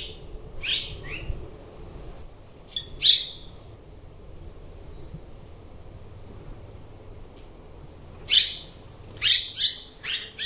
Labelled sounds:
Red-rumped Swallow (Cecropis daurica)